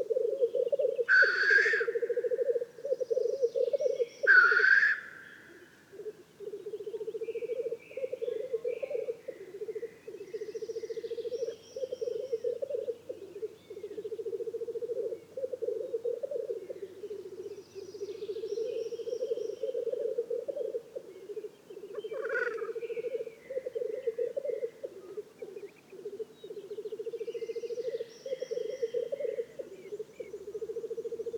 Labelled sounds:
Black Grouse (Lyrurus tetrix)
- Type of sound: display